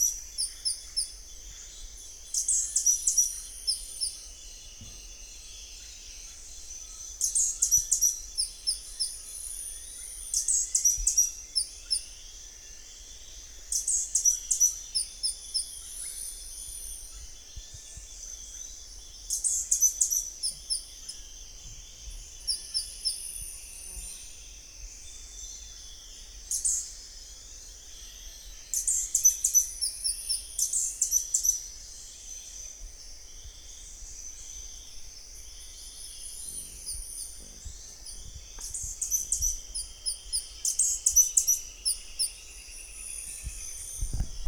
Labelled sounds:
Golden-tailed Sapphire (Chrysuronia oenone)
- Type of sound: song